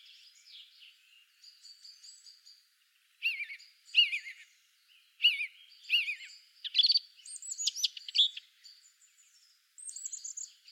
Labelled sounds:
Song Thrush (Turdus philomelos)
- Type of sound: song